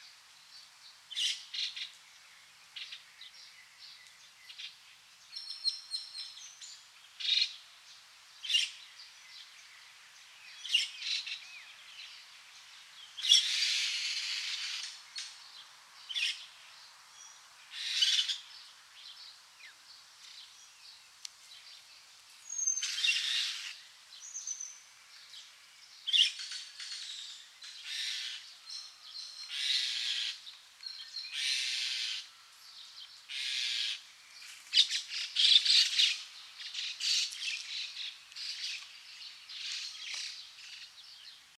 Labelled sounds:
White-cheeked Starling (Spodiopsar cineraceus)
- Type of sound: begging call